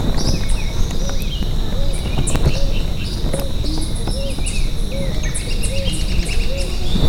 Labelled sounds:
Ruddy Ground Dove (Columbina talpacoti)
- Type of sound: song
- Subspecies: rufipennis
- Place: La Laguna el Tabacal, La Vega, Cundinamarca, Colombia
- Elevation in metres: 1300
- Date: 2018-09-29 09:43